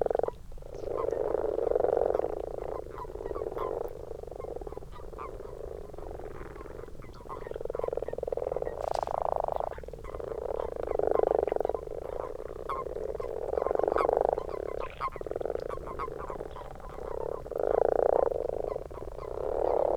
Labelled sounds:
Common Frog (Rana temporaria)
- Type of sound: advertisement call